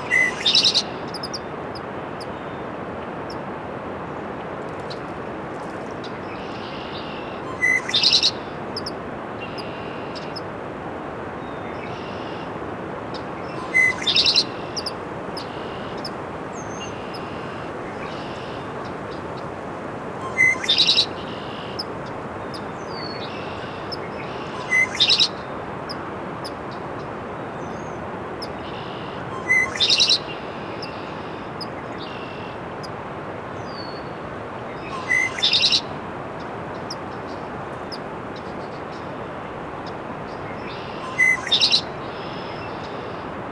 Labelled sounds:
Red-winged Blackbird (Agelaius phoeniceus)